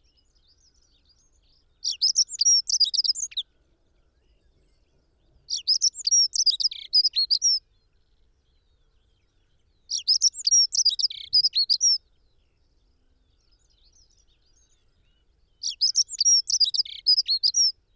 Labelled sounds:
Dunnock (Prunella modularis)
- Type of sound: song